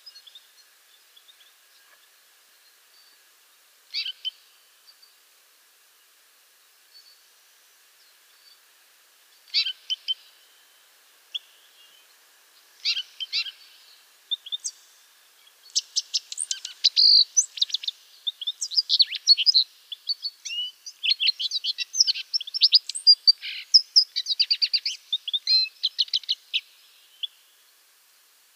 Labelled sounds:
Lawrence's Goldfinch (Spinus lawrencei)